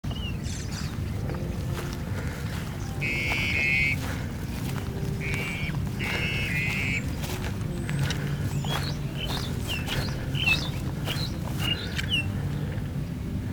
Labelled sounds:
Black-collared Starling (Gracupica nigricollis)
- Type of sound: song
- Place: Lăk, Đắk Lắk, Vietnam
- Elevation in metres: 500
- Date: 2016-01-02 08:00